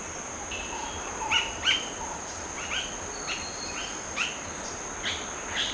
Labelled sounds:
Square-tailed Bulbul (Hypsipetes ganeesa)
- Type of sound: call
- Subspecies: humii
- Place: Kitulgala, Kegalle, Sabaragamuwa Province, Sri Lanka
- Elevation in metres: 80
- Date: 2016-11-30 16:30